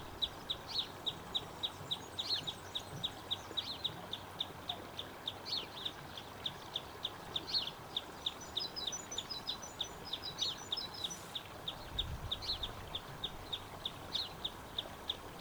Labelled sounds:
Wood Sandpiper (Tringa glareola)
- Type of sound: alarm call